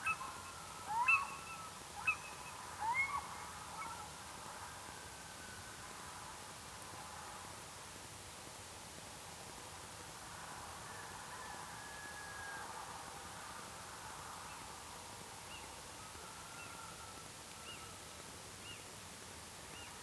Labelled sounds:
Little Owl (Athene noctua)